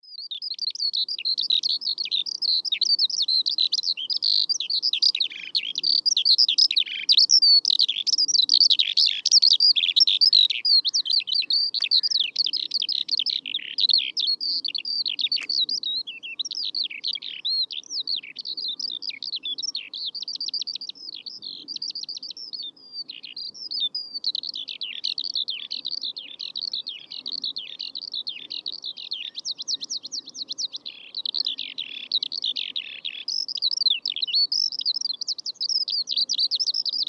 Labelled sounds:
Eurasian Skylark (Alauda arvensis)
- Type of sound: song
- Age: adult
- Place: Daviaud - Lim009, France
- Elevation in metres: 0
- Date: 2023-04-19 10:12